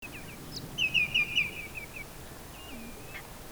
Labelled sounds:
Common Greenshank (Tringa nebularia)
- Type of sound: flight call
- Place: “ Near Cixi” Hangzhou Bay Wetlands Centre, China
- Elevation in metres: 0
- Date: 2010-10-09 10:00